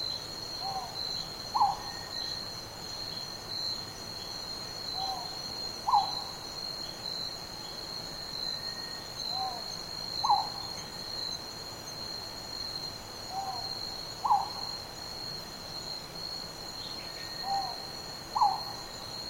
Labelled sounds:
Luzon Hawk-Owl (Ninox philippensis)
- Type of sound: song